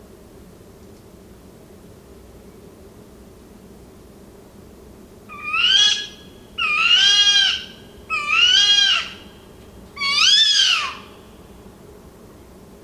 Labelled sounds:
Tawny Owl (Strix aluco)
- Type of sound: anthropogenic, call
- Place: Great Britain (near Shirley), West Midlands, England, United Kingdom
- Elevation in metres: 130
- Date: 2020-10-18 01:30
- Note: Recorded in a suburban garden during a nights recording. No modifications carried out to the recording